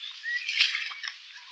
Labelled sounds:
Bonelli's Eagle (Aquila fasciata)
- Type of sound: call
- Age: adult
- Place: Mourèze, Hérault, Occitanie, France
- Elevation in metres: 200
- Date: 2021-03-12 11:30